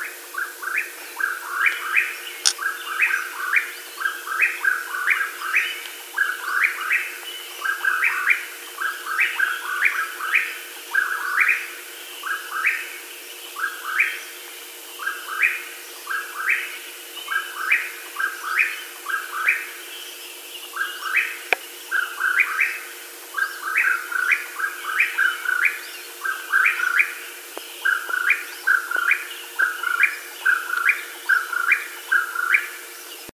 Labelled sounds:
Mexican Whip-poor-will (Antrostomus arizonae)
- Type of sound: song